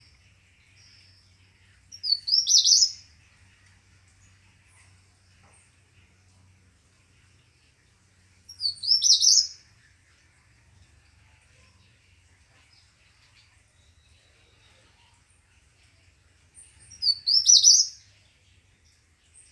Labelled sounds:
Isthmian Wren (Cantorchilus elutus)
- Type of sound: song
- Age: adult
- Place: Capira, Capira, Panamá, Panama
- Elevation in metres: 110
- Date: 2020-06-24 10:30
- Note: Arboles con abundantes enredaderas o maraña, apropiados para la especie, se observó durante 5 días seguidos probablemente sea una hembra debido a que hay una estructura de material vegetal seco que parece o se asemeja a un nido del cual lo observé entrar y salir en una ocasión de ese sitio